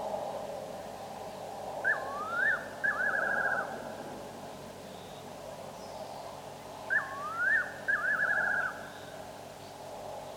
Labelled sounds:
Fiery-necked Nightjar (Caprimulgus pectoralis)
- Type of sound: call